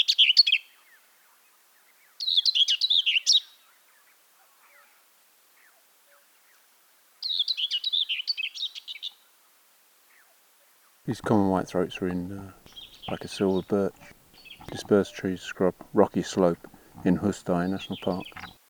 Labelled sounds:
Common Whitethroat (Curruca communis)
- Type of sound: song